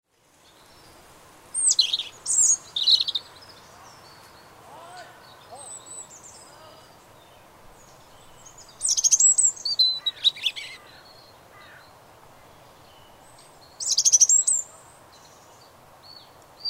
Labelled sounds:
European Robin (Erithacus rubecula)
- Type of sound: song
- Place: Kievietsduin, Meijendel, Wassenaar, ZH, Netherlands
- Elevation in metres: 12
- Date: 2011-09-29 10:10